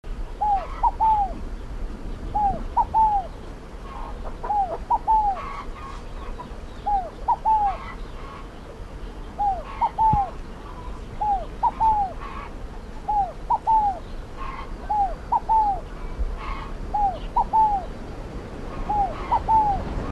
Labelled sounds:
Scaled Dove (Columbina squammata)
- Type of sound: song
- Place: Aguará Ñu, Canindeyú, Paraguay
- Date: 1998-01-25
- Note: To the north of Aguar· --u